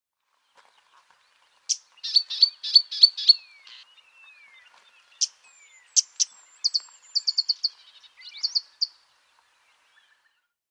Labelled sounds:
White-bellied Sunbird (Cinnyris talatala)
- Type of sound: call
- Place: Ladysmith area, Kwazulu-Natal, South Africa
- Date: 2014-10-27 08:00